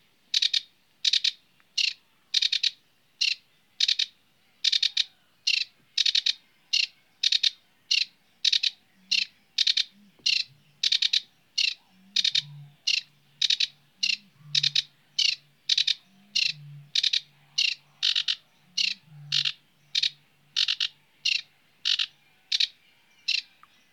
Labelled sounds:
Sedge Warbler (Acrocephalus schoenobaenus)
- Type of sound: song
- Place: Hjälstaviken, Sweden
- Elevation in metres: 0
- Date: 2015-06-06 01:15
- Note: Cawing song from the reed in the middle of the night. Close neighbour to XC292061